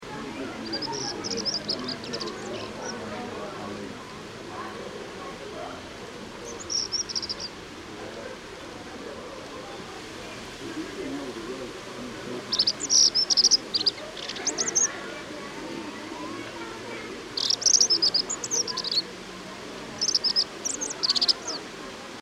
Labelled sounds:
Radde's Accentor (Prunella ocularis)
- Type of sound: song
- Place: Wadi Shees Park, United Arab Emirates
- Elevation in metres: 480
- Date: 2021-12-17 08:00